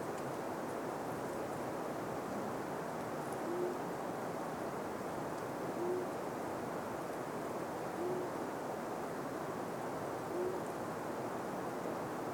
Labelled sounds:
Long-eared Owl (Asio otus)
- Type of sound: song